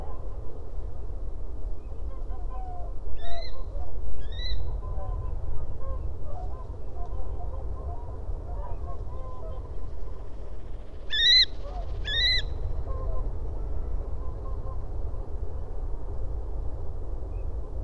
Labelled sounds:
Little Grebe (Tachybaptus ruficollis)
- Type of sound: nocturnal flight call
- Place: Tacumshin Lake (East End), County Wexford, Ireland
- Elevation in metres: 0
- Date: 2023-03-18 22:30
- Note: NFC call